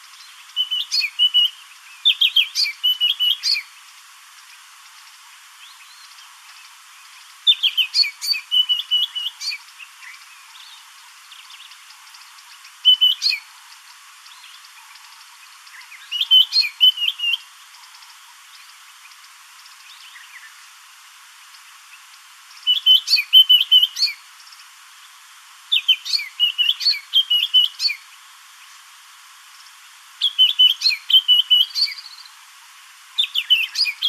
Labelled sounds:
White-browed Scrub Robin (Cercotrichas leucophrys)
- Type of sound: song
- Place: Bathurst, Eastern Cape, South Africa
- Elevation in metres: 240
- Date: 2015-04-11 08:01